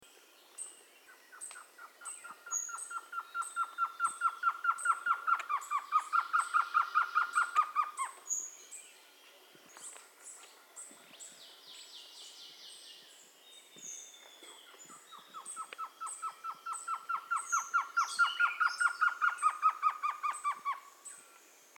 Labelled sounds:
Blue-crowned Trogon (Trogon curucui)
- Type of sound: song
- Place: Ridge about 40-50km from Atalaya by road., Peru
- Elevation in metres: 1100
- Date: 2013-09-26 06:13
- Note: 95% certain, interval shortened. High-pass <200Hz, volume up